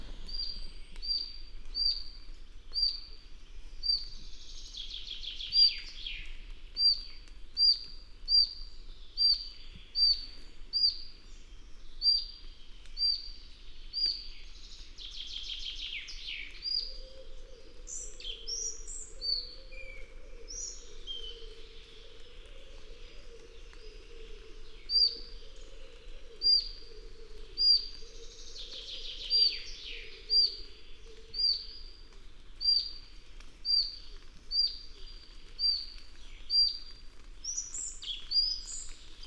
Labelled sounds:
Collared Flycatcher (Ficedula albicollis)
- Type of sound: call, song
- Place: Bialowieza Forest, Poland
- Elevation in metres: 160
- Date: 2014-05-13 06:01